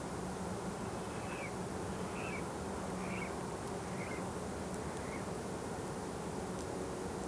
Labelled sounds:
Water Rail (Rallus aquaticus)
- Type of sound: nocturnal flight call
- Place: Amersfoort, Amersfoort, Utrecht, Netherlands
- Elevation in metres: 30
- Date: 2021-06-10 00:11